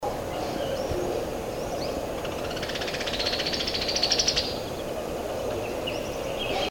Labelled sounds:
Shiny Cowbird (Molothrus bonariensis)
- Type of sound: call
- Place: Conjunto Residencial Altos de San Jorge, Florencia, Caquetá, Colombia
- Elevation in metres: 360
- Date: 2022-01-20 08:00